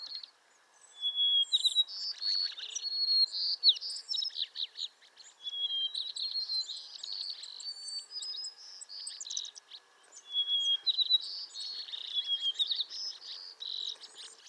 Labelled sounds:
White-crowned Sparrow (Zonotrichia leucophrys)